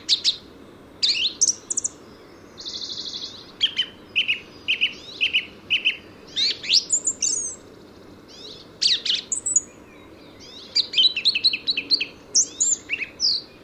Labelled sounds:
Song Thrush (Turdus philomelos)
- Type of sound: song